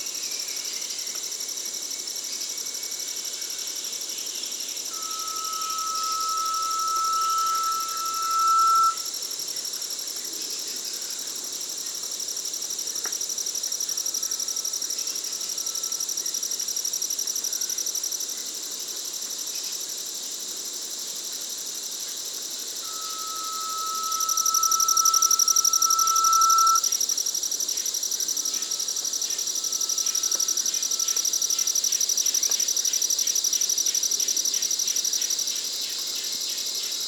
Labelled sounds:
Black-crowned Pitta (Erythropitta ussheri)
- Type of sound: song